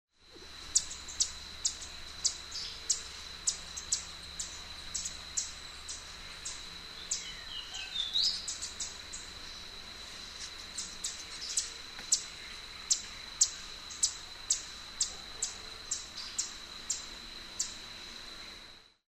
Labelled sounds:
Tennessee Warbler (Leiothlypis peregrina)
- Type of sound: call
- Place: RNP Los Tarrales, Suchitepéquez, Guatemala
- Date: 2024-02-11 06:00